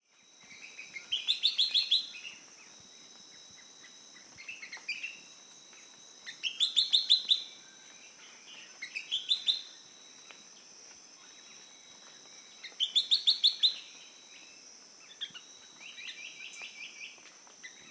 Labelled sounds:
Chestnut-rumped Woodcreeper (Xiphorhynchus pardalotus)
- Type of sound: call
- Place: Porto Alegre camp -- Biological Dynamics of Forest Fragments Project, Brazil
- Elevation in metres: 130
- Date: 2018-07-18 07:16